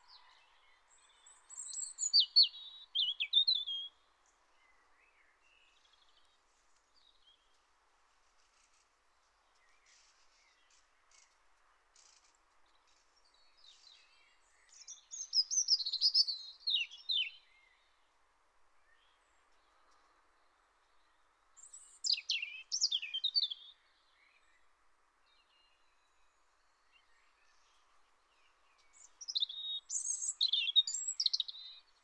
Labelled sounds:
European Robin (Erithacus rubecula)
- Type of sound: song